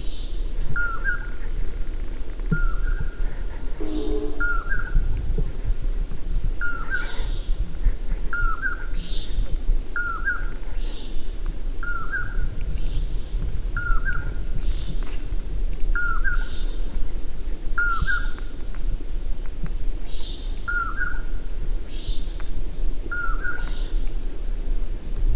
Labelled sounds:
Common Poorwill (Phalaenoptilus nuttallii)
- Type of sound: song